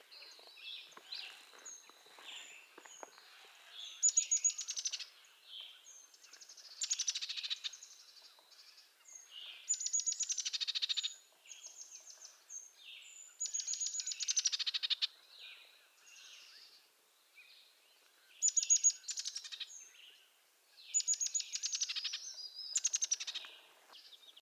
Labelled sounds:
Bridled Titmouse (Baeolophus wollweberi)